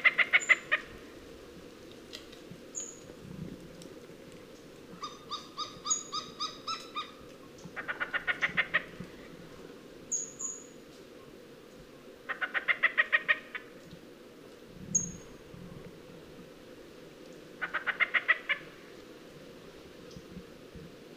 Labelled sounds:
Elegant Trogon (Trogon elegans)
- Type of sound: call